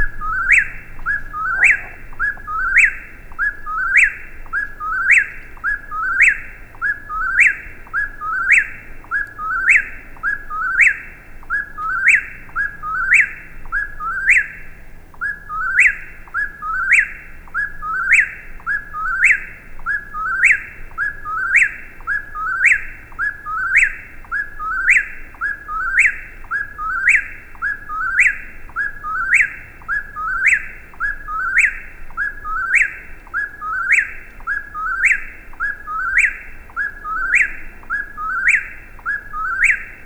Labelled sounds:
Eastern Whip-poor-will (Antrostomus vociferus)
- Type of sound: song
- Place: Brendan T Byrne SF, NJ, United States
- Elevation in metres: 40
- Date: 2022-04-25 22:50